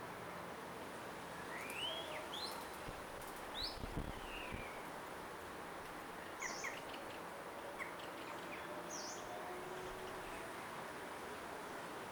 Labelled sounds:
Yellow-browed Warbler (Phylloscopus inornatus)
- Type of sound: call
- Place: Wijk bij Duurstede, Wijk bij Duurstede, Utrecht, Netherlands
- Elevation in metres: 4
- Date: 2019-10-01 14:05
- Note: Olympus LS12. Autumn migrant foraging in a backyard. A Common Starling (S. vulgaris) is first heard, then a Common Chiffchaff (P. collybita) calls. Then two calls of Yellow-browed Warbler, with Western Jackdaw (C. monedula) and Common Starling in the background. Same bird as XC500240